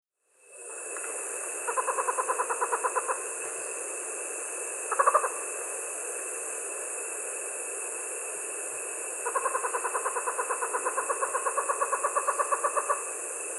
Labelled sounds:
Slaty-tailed Trogon (Trogon massena)